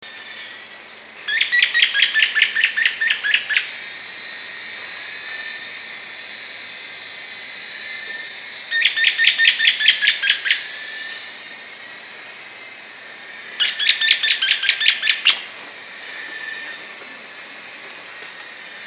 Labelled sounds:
Wied's Tyrant-Manakin (Neopelma aurifrons)
- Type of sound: song?
- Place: Reserva Biológica A. Ruschi, ES, Brazil
- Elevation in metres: 820
- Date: 2009-03-21